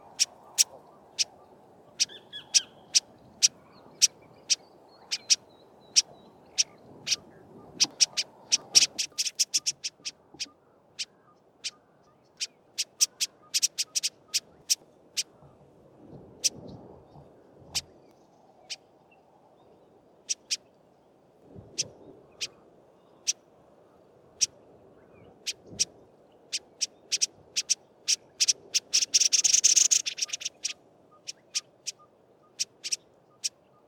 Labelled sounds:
Pearl-breasted Swallow (Hirundo dimidiata)
- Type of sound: begging call
- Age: juvenile
- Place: Ndlambe Local Municipality (near Mpeko), Western District, Eastern Cape, South Africa
- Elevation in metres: 110
- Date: 2021-02-19 12:30
- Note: Two young juvenile birds sitting on a dead bush and begging intensely when a parent came to feed them. Recorded in mid summer over open grassland and low bushes. The parents were flying around collecting food for them and they would get very excited when a parent came close